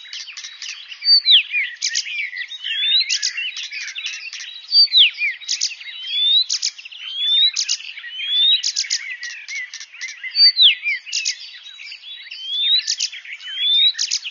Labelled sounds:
Blyth's Reed Warbler (Acrocephalus dumetorum)